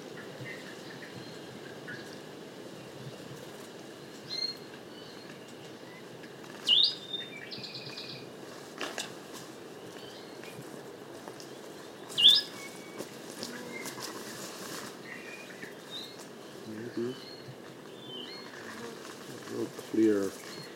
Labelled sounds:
Hawaii Amakihi (Chlorodrepanis virens)
- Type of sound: call